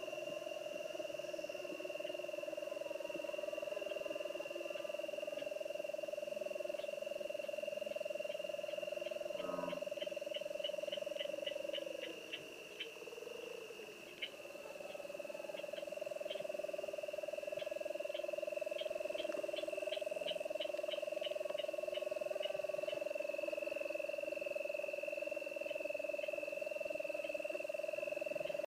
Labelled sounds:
Lesser Nighthawk (Chordeiles acutipennis)
- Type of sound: song